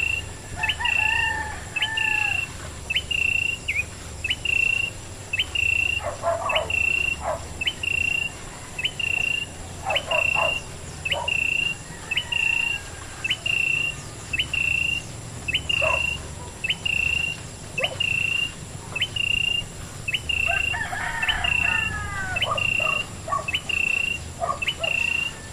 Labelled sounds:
Grey-backed Tailorbird (Orthotomus derbianus)
- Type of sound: song